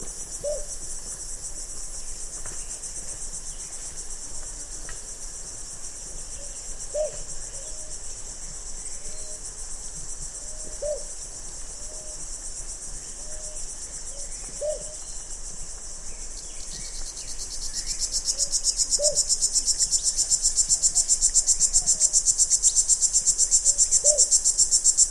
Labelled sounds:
Russet-crowned Motmot (Momotus mexicanus)
- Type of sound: song
- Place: canyon del sabino Santa María Tecomavaca, Santa María Tecomavaca, Oaxaca, Mexico
- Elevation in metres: 650
- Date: 2017-07-04 11:00
- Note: wildtronics mono amplified DR05 normalized -3db